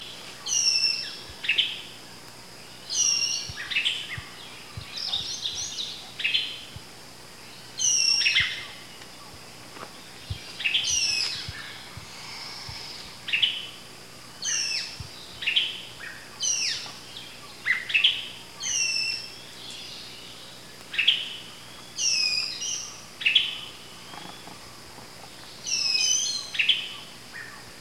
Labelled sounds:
Flame-colored Tanager (Piranga bidentata)
- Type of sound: call
- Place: Rancho El Cielo, Tamaulipas, Mexico
- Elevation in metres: 1000
- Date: 2000-06-04 12:00
- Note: ID certainty 90%. (Archiv. tape 103 side A track 30 seq. A)